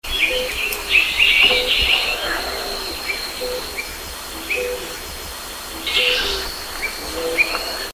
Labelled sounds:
Blue Ground Dove (Claravis pretiosa)
- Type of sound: song
- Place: Tikal National Park, old airstrip, Peten, Guatemala
- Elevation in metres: 240
- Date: 2013-03-11 08:00
- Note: Unseen bird in dense forest near the old airstrip